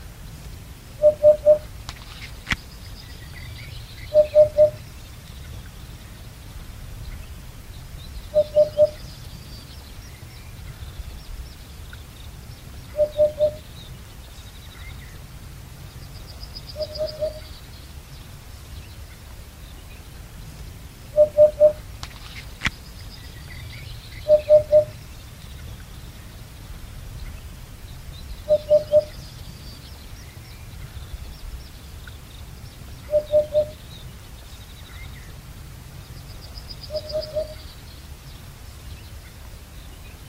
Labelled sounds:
Eurasian Hoopoe (Upupa epops)
- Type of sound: song
- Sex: male
- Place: Žehuň, Kolín District, Central Bohemian Region, Czech Republic
- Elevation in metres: 205
- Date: 2013-05-03 14:30